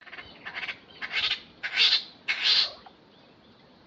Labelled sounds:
Scaly Spurfowl (Pternistis squamatus)
- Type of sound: call
- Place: Arusha Np near fig tree point, Tanzania
- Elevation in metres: 4400
- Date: 2023-02-10 11:50